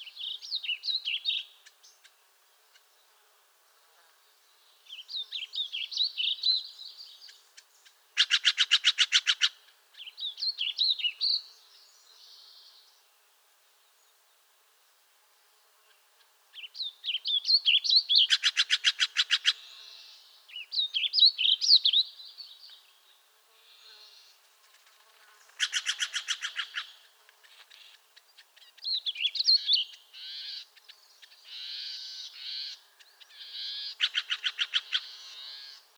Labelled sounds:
Steller's Jay (Cyanocitta stelleri)
- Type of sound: call